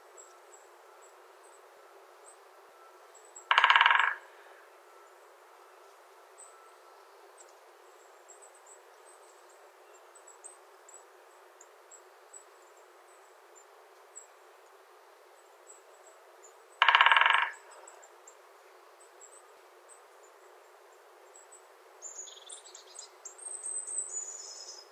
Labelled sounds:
Great Spotted Woodpecker (Dendrocopos major)
- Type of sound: drumming